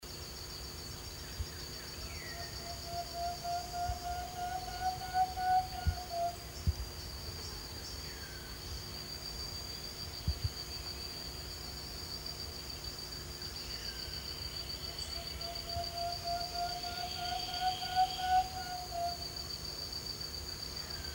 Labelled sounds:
Plain-backed Antpitta (Grallaria haplonota)
- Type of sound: song
- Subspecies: chaplinae
- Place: Napo: V.Sumaco: 1 km S "Wild Sumaco Lodge", Ecuador
- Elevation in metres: 1400
- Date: 2009-02-17 10:00